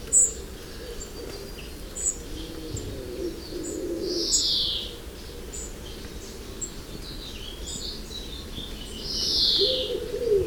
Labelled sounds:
Spotted Flycatcher (Muscicapa striata)